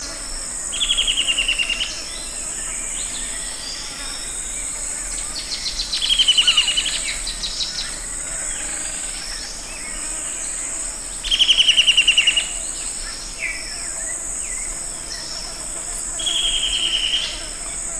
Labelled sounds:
Red-billed Scythebill (Campylorhamphus trochilirostris)
- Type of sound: rising song
- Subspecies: venezuelensis
- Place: Guataparo area, Carabobo, Venezuela
- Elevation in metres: 500
- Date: 1995-05-13 07:00
- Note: ID certainty 100%. (Archiv. tape 17 side B track 14 seq. A)